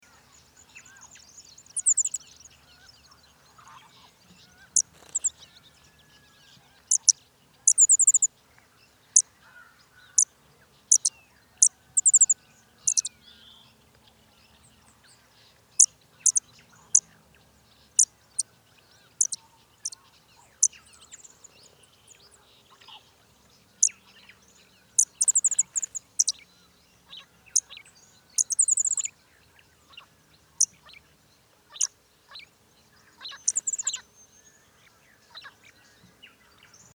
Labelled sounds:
Superb Fairywren (Malurus cyaneus)
- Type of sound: call
- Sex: female
- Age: adult
- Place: Bakers Beach, Tasmania, Australia
- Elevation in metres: 10
- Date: 2020-06-29 10:30
- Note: Bird foraging on the ground